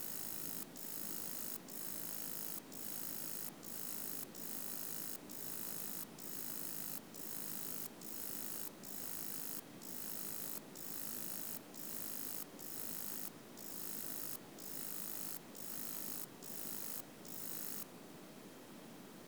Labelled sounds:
Anelytra fastigata
- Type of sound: calling song